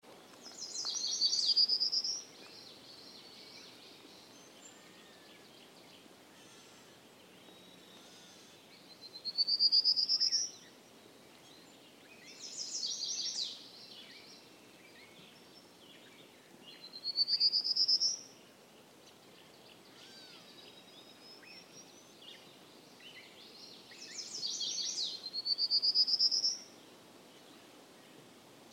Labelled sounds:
Prairie Warbler (Setophaga discolor)
- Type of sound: song
- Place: Richford, Tioga County, New York, United States
- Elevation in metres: 600
- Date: 2020-05-30 08:30